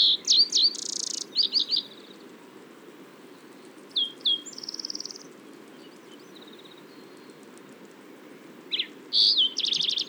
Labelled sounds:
Green-tailed Towhee (Pipilo chlorurus)
- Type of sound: song